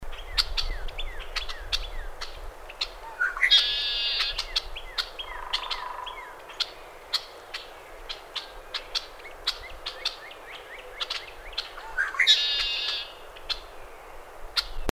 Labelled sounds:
Red-winged Blackbird (Agelaius phoeniceus)
- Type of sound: call
- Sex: male
- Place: Lower Moreland (near Huntingdon Valley), Montgomery, Pennsylvania, United States
- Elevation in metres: 40
- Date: 2013-03-09 07:30